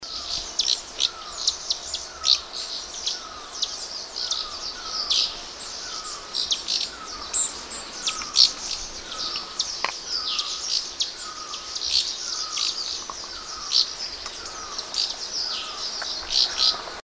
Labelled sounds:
Rufous-vented Yuhina (Yuhina occipitalis)
- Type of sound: call
- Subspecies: occipitalis
- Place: Kori La, Mongar, Bhutan
- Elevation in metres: 2000
- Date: 2012-11-19 10:00
- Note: Contact calls from a large group moving through roadside brush. Loaded as Whiskered but once I found the photos from this site I noticed they were Rufous-vented hence the wrong MP3 tag